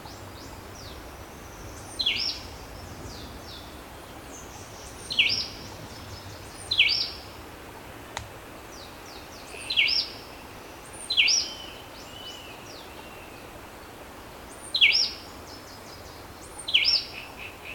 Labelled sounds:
Grey-breasted Wood Wren (Henicorhina leucophrys)